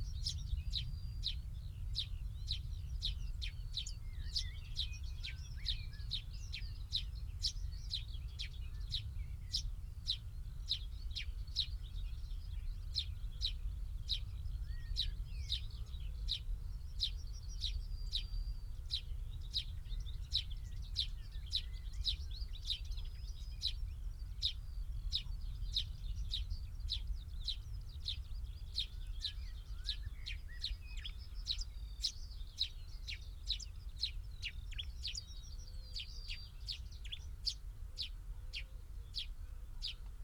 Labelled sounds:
Common Whitethroat (Curruca communis)
- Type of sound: song